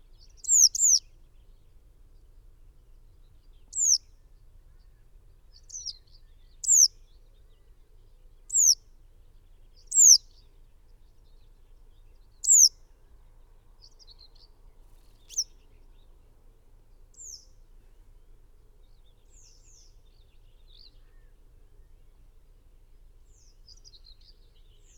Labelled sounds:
Western Yellow Wagtail (Motacilla flava)